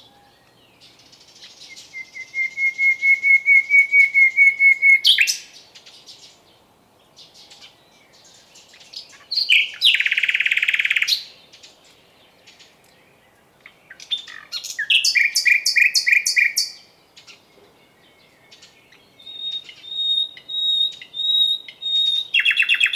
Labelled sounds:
Common Nightingale (Luscinia megarhynchos)
- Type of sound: song